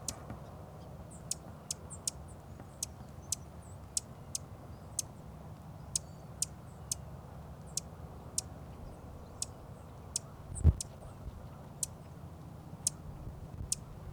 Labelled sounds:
LeConte's Sparrow (Ammospiza leconteii)
- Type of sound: call, flight call
- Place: 10 (near Robeline), Natchitoches Parish, Louisiana, United States
- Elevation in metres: 30
- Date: 2014-12-21 08:12
- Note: Fol XC217448. Mostly regarding chip, many SASP close by